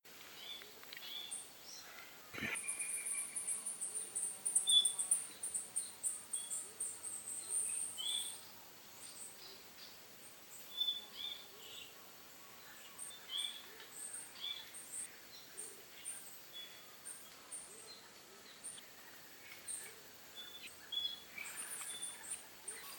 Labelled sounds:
Turquoise Tanager (Tangara mexicana)
- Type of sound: song
- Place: Sinop, Mato Grosso, Estrada Clotilde, Brazil
- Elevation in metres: 380
- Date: 2022-09-17 7:01
- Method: in the hand